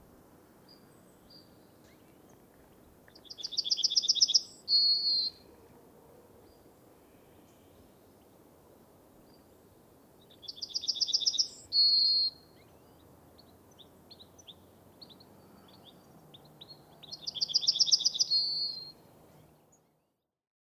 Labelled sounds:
Yellowhammer (Emberiza citrinella)
- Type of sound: song